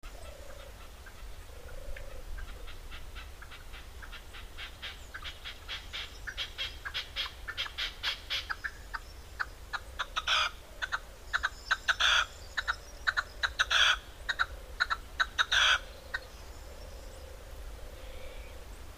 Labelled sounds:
Red-legged Partridge (Alectoris rufa)
- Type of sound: call, song
- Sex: male
- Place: cerca del pantano de la minilla, sevilla, andalucía, Spain
- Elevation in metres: 170
- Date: 2017-06-08
- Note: el hábitat consiste en un bosque mediterráneo abierto de encinas y alcornoques, con matorral de jara y algunas otras especies. Varios machos defendiendo sus territorios